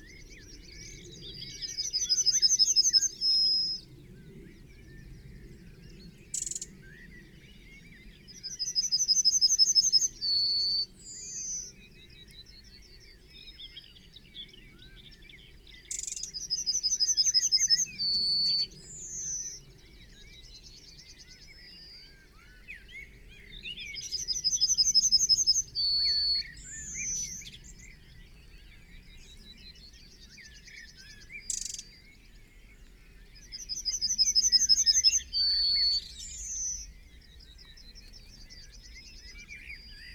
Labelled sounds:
Yellowhammer (Emberiza citrinella)
- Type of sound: song